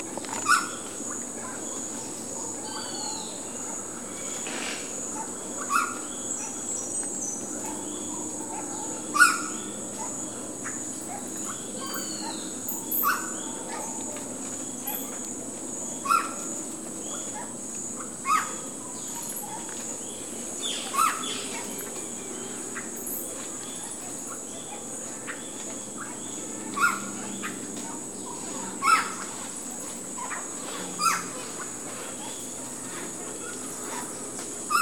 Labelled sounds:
Montezuma Oropendola (Psarocolius montezuma)
- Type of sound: call
- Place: La Selva Biological Station, Costa Rica
- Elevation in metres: 60
- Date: 2019-07-19 15:45
- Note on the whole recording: Foraging group (c. 30) with 4 Collared Aracari